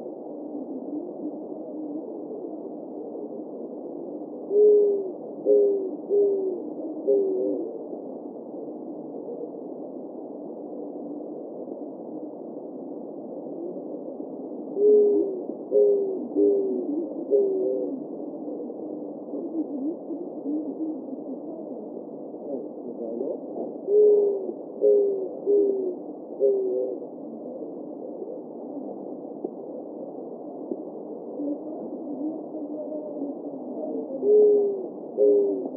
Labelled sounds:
Eared Dove (Zenaida auriculata)
- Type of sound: song